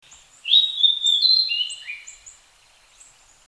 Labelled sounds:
Red Fox Sparrow (Passerella iliaca)
- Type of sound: song
- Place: Congaree NP, SC, United States
- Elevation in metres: 30
- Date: 2003-03-02